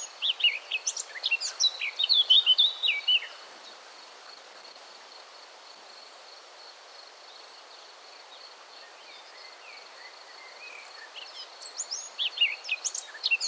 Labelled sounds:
Eurasian Blackcap (Sylvia atricapilla)
- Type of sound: song